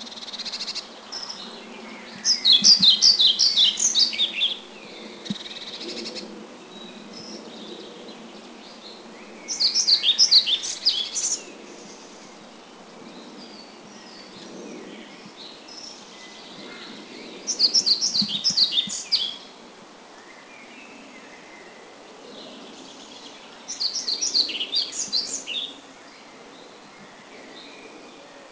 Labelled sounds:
European Pied Flycatcher (Ficedula hypoleuca)
- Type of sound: song